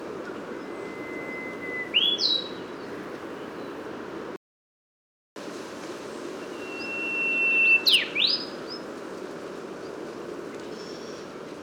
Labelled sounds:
Brown-flanked Bush Warbler (Horornis fortipes)
- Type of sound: song
- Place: Dongyin Jie-shou Memorial Hall, Taiwan
- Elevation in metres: 70
- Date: 2021-04-14 08:30